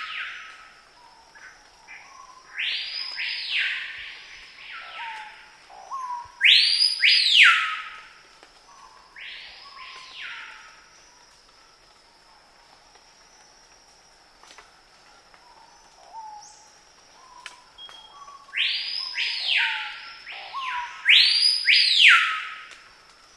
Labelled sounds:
Screaming Piha (Lipaugus vociferans)
- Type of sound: song